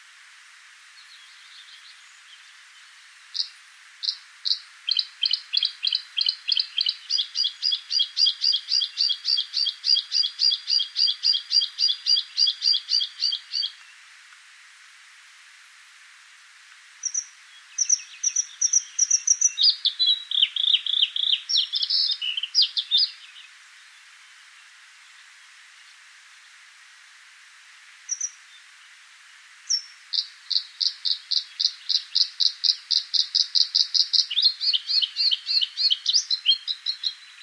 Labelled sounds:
Bluethroat (Luscinia svecica)
- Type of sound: song